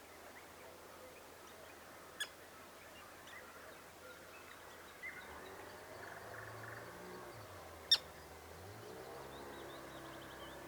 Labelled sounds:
Common Tern (Sterna hirundo)
- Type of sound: call